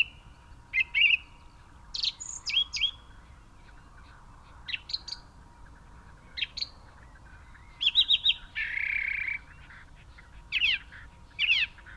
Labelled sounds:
Song Thrush (Turdus philomelos)
- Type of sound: song